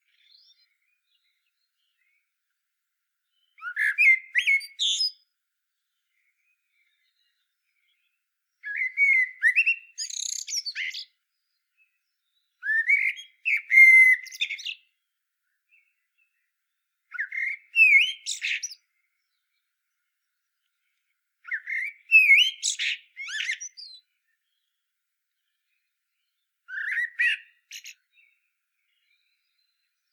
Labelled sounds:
Common Blackbird (Turdus merula)
- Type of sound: song